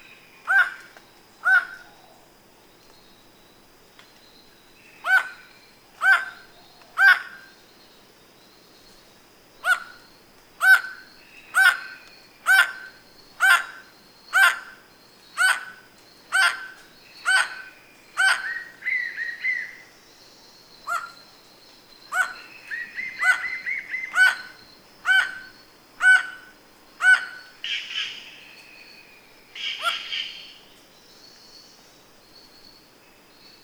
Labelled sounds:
Chestnut-tipped Toucanet (Aulacorhynchus derbianus)
- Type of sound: song